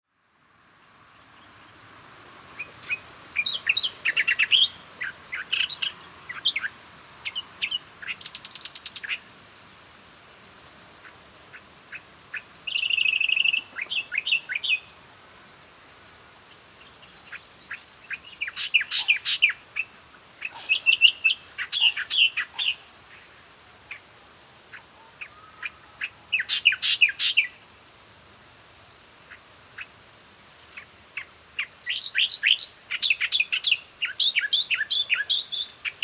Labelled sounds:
Australian Reed Warbler (Acrocephalus australis)
- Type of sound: song
- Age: adult
- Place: Prospect Vale, Meander Valley Council, Tasmania, Australia
- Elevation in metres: 140
- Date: 2019-10-28 02:00